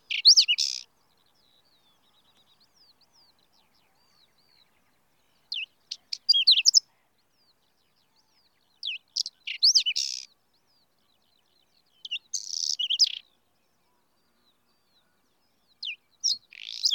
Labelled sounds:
Whinchat (Saxicola rubetra)
- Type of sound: song